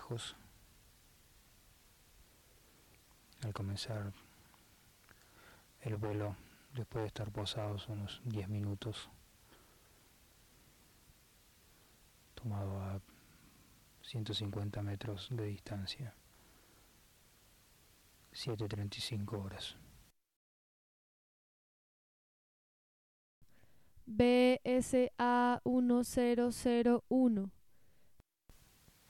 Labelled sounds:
White-capped Parrot (Pionus seniloides)